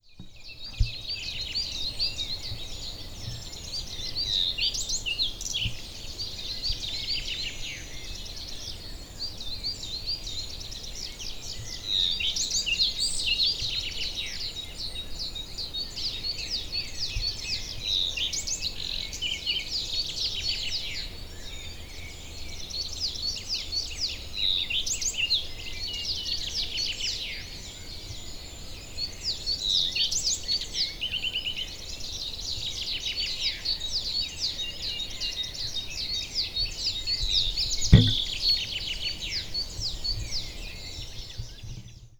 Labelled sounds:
Common Redstart (Phoenicurus phoenicurus)
- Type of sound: song
- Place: Gerede, Bolu Province, Turkey
- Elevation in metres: 1400
- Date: 2014-05-04 05:30